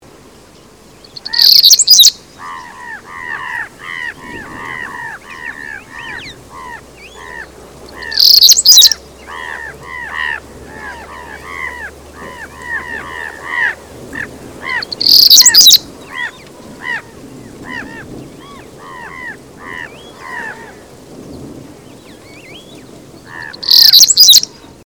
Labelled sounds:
Cinnamon-breasted Bunting (Emberiza tahapisi)
- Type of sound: song
- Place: Dhofar Governorate, Oman
- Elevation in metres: 600
- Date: 2018-11-15 15:50